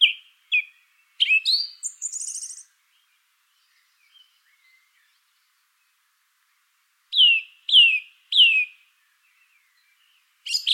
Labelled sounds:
Song Thrush (Turdus philomelos)
- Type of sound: song